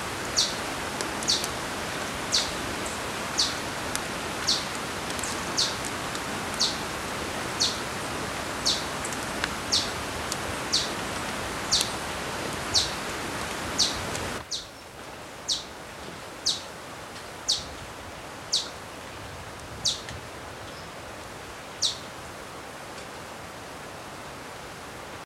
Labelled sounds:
Fawn-breasted Brilliant (Heliodoxa rubinoides)
- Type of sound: song